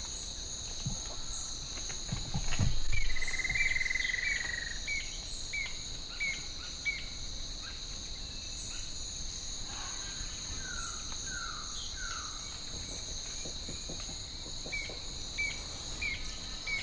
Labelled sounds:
Yellow-throated Antwren (Myrmotherula ambigua)